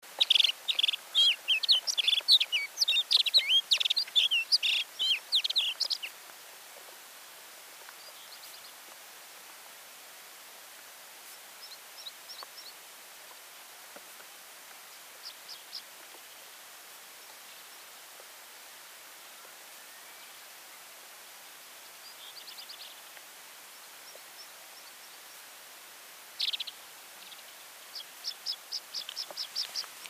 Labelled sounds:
Alpine Accentor (Prunella collaris)
- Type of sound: call, song
- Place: Stepantsminda (Kazbegi), Caucasius Mountains, Georgia
- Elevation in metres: 2600
- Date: 2013-05-07 09:30